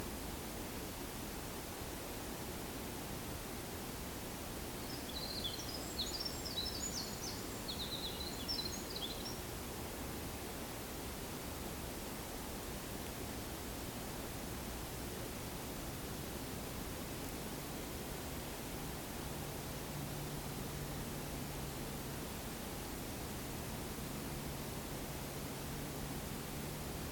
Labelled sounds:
Winter Wren (Troglodytes hiemalis)
- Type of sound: song
- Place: Hamilton, Hamilton Division, Ontario, Canada
- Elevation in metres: 100
- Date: 2020-03-07 06:00
- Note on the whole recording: Recorded by an unattended Cornell Swift recorder. High-pass filter (300 Hz, 6db/octave)